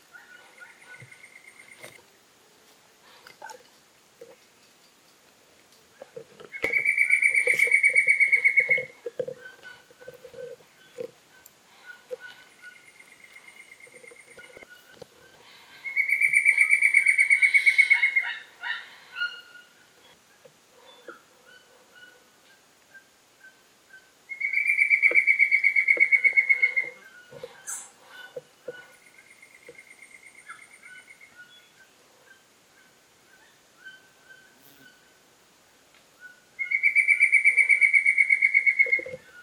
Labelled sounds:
Tapajos Fire-eye (Pyriglena similis)
- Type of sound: song